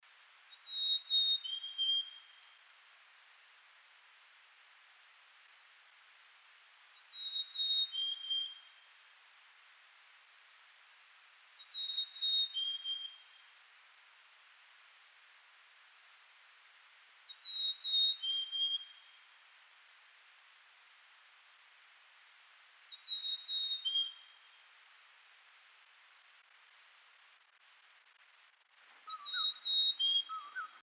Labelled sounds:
Mountain Chickadee (Poecile gambeli)
- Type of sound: song
- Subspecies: baileyae
- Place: Santa Ana River Valley, San Bernardino Mountains, United States
- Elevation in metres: 2200
- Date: 1994-05-20
- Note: Fish Creek